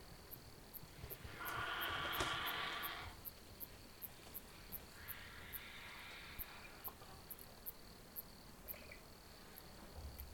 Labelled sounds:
Griffon Vulture (Gyps fulvus)
- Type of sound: call